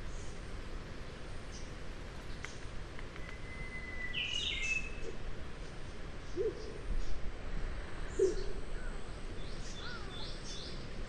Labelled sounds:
Fiji Bush Warbler (Horornis ruficapilla)
- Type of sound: song